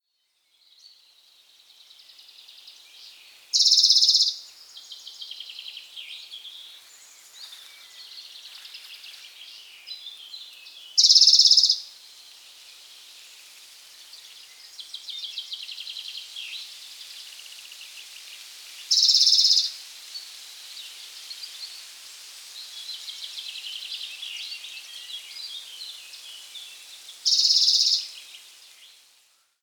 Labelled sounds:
Eastern Bonelli's Warbler (Phylloscopus orientalis)
- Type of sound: song
- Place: Heemskerk, Heemskerk, Noord-Holland, Netherlands
- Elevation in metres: 20
- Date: 2018-05-14 09:30
- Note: Vagrant: 5th record for the Netherlands